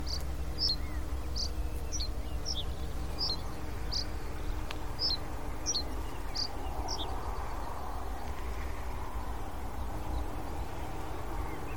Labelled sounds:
Common Reed Bunting (Emberiza schoeniclus)
- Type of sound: song
- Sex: male
- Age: adult
- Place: Nigg RSPB, Highland Council, Scotland, United Kingdom
- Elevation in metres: 0
- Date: 2022-05-18 17:30
- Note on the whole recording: Hidden in behind some gorse c.5m away